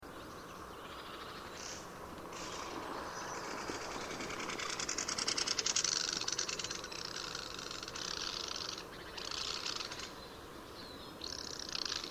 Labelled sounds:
Mistle Thrush (Turdus viscivorus)
- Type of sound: call
- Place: Saint-Albin-de-Vaulserre, Isère, Auvergne-Rhône-Alpes, France
- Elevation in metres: 320
- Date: 2019-01-01 08:30